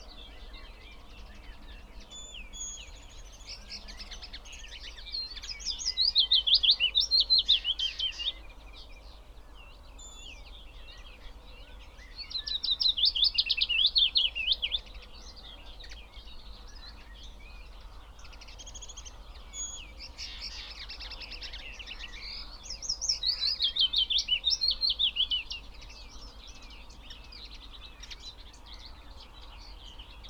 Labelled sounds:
Willow Warbler (Phylloscopus trochilus)
- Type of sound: song